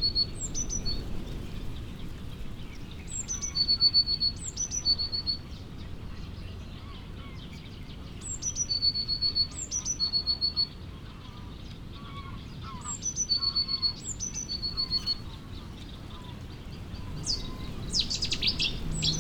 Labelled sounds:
Cetti's Warbler (Cettia cetti)
- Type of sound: song